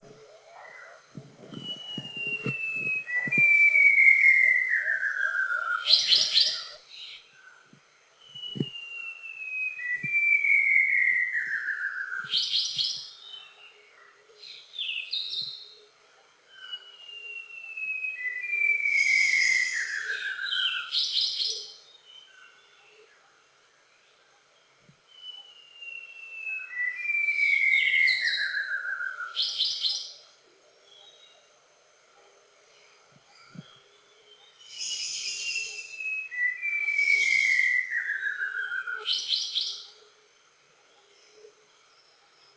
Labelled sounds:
Visayan Shama (Copsychus superciliaris)
- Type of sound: song
- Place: Siaton, Negros Oriental, Central Visayas, Philippines
- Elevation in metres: 340
- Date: 2014-05-24 06:30